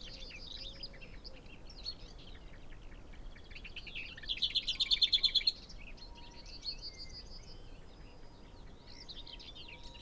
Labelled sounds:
Lesser Whitethroat (Curruca curruca)
- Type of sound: song